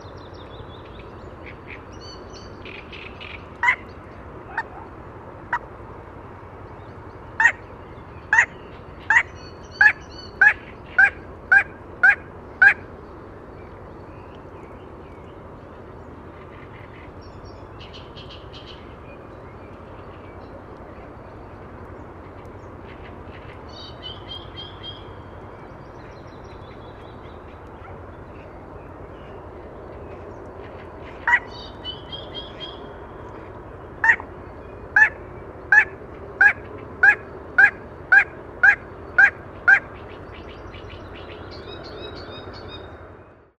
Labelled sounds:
Little Crake (Zapornia parva)
- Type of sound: song